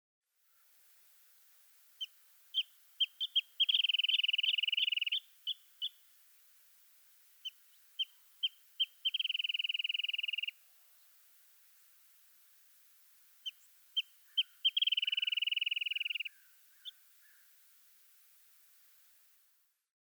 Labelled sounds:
Wrentit (Chamaea fasciata)
- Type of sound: song
- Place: Hollenbeck Canyon Trail, Jamul, San Diego County, California, United States
- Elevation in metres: 240
- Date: 2012-12-07 08:12